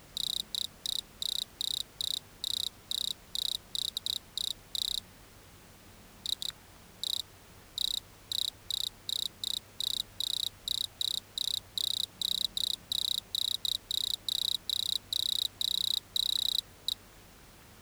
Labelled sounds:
Wood Cricket (Nemobius sylvestris)
- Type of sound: courtship song